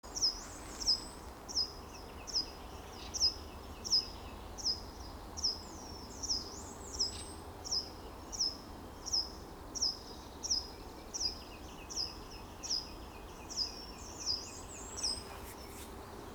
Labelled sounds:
Brambling (Fringilla montifringilla)
- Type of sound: call
- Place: Noyabrsk, Gorod Noyabr'sk, Yamalo-Nenetskiy, Russian Federation
- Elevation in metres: 100
- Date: 2018-06-12 06:00